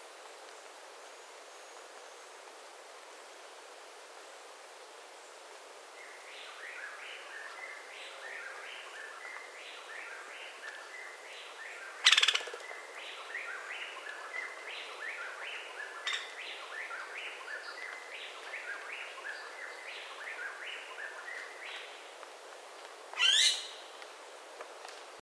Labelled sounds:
Crimson-mantled Woodpecker (Colaptes rivolii)
- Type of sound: call